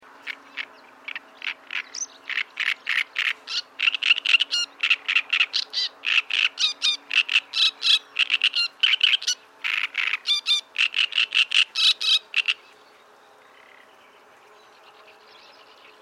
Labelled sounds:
Great Reed Warbler (Acrocephalus arundinaceus)
- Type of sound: song
- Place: Embassament d'Utxesa-Secà, Segrià, Catalunya, Spain
- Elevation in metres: 150
- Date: 2017-04-15 09:11